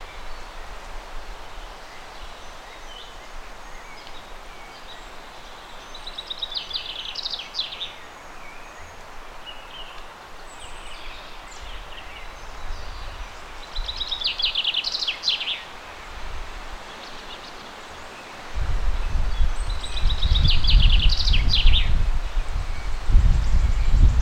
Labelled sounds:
Common Chaffinch (Fringilla coelebs)
- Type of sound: song
- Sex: male
- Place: Great Britain (near Redlynch), Hampshire, England, United Kingdom
- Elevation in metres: 120
- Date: 2021-05-04 09:35